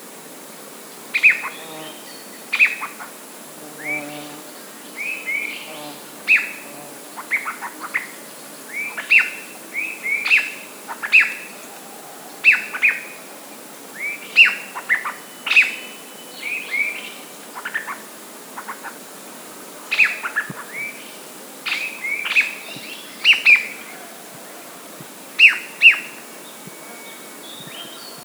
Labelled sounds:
Masked Laughingthrush (Pterorhinus perspicillatus)
- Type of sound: call